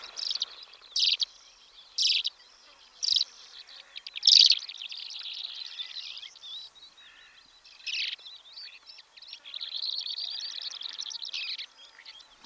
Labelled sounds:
Mediterranean Short-toed Lark (Alaudala rufescens)
- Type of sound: flight call
- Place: Campo de Belchite (near Codo), Zaragoza, Aragon, Spain
- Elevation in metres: 260
- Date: 2022-05-17 20:00